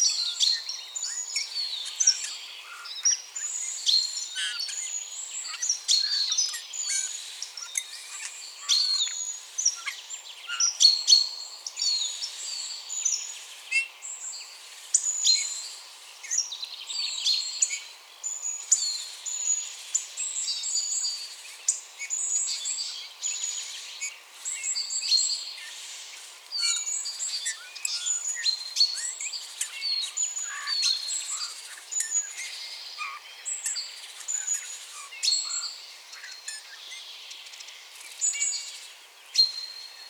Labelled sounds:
Eurasian Bullfinch (Pyrrhula pyrrhula)